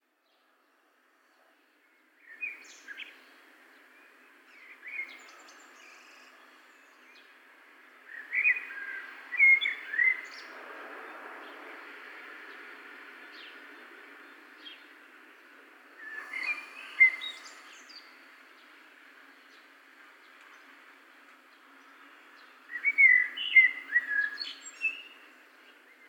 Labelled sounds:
Common Blackbird (Turdus merula)
- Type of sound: song
- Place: Bobingen / Schwettinger -in Bayern, Germany
- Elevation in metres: 516
- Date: 2021-05-13